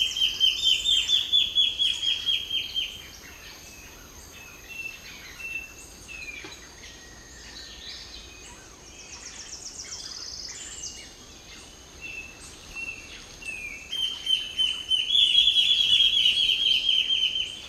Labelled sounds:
Zeledon's Antbird (Percnostola zeledoni)